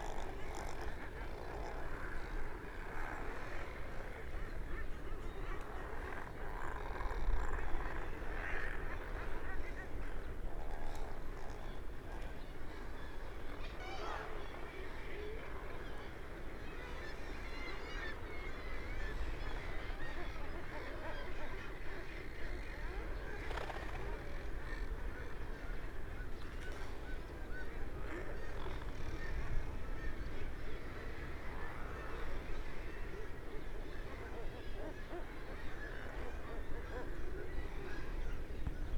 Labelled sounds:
Razorbill (Alca torda)
- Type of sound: call